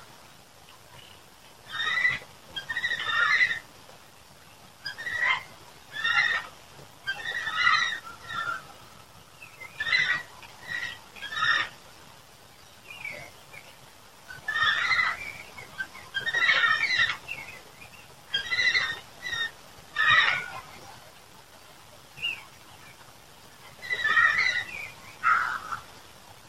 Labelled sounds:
Eurasian Jay (Garrulus glandarius)